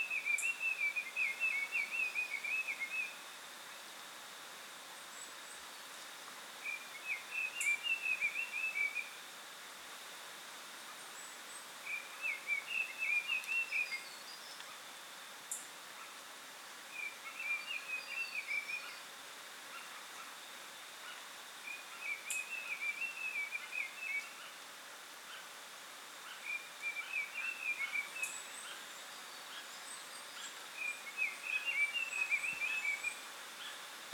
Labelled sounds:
Blue-fronted Blue Flycatcher (Cyornis hoevelli)
- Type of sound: song